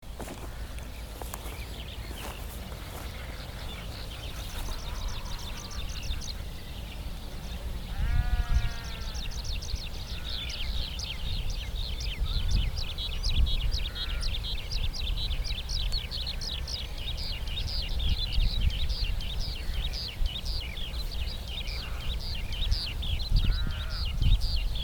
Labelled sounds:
Oriental Skylark (Alauda gulgula)
- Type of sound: song
- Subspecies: inconspicua
- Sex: male
- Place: Jizzakh District, Jizzakh Province, Uzbekistan
- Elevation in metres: 300
- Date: 2014-05-07 05:00